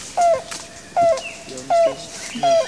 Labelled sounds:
Yellow-billed Cuckoo (Coccyzus americanus)
- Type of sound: song
- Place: Dot & Brooks Evert Trail, Burlington County, NJ, United States
- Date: 1996-05-18